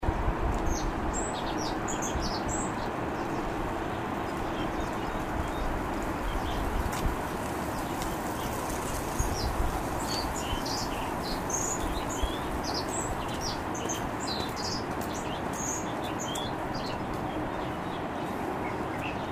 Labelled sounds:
Black-faced Bunting (Emberiza spodocephala)
- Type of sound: song
- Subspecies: spodocephala
- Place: 永倫里(延平) (near Taipei), Taipei City, Taiwan
- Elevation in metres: 10
- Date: 2015-03-31 06:18
- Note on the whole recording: Song from an adult male sighted and subspecies confirmed in the reedbed